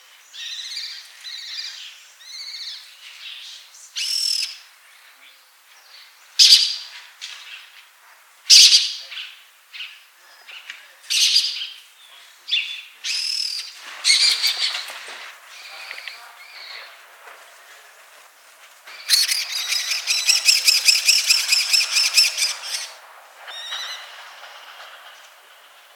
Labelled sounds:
Lesser Kestrel (Falco naumanni)
- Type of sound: call, various calls
- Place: Saint-Pons-de-Mauchiens, Hérault, Languedoc-Roussillon Midi-Pyrénées, France
- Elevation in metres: 120
- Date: 2017-04-11 19:00